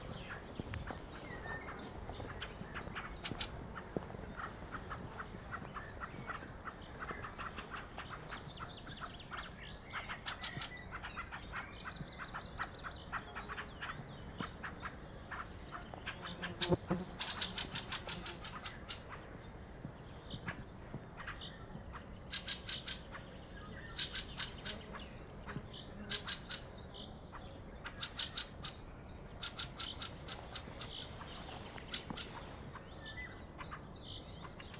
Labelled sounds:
Fieldfare (Turdus pilaris)
- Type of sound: song
- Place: Drohovyzh, Mykolaivs'kyi district, L'vivs'ka oblast, Ukraine
- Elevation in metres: 260
- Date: 2021-05-23 11:30